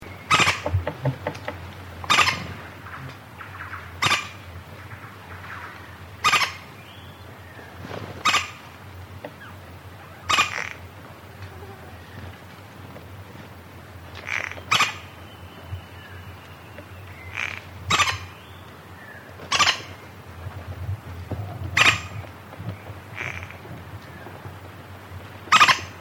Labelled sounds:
Crimson-crested Woodpecker (Campephilus melanoleucos)
- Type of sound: alarm call, alarm calls. hammering
- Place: General location in Beni department, Beni, Bolivia
- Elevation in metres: 125
- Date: 1998-06-19 12:16
- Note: A pair, with only the female calling. LNS #101744